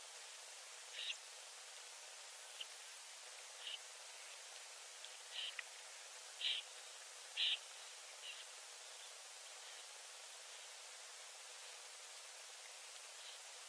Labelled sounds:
Common Snipe (Gallinago gallinago)
- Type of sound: call